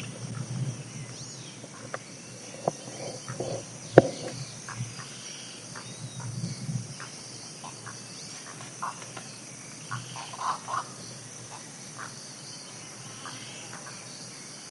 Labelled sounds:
Greater Ani (Crotophaga major)
- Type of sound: call